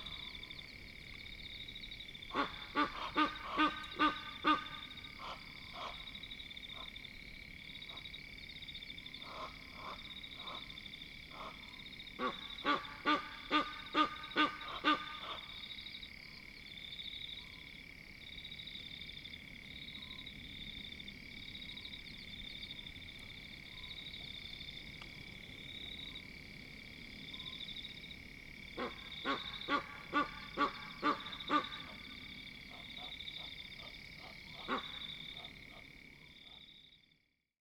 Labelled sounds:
Egyptian Goose (Alopochen aegyptiaca)
- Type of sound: call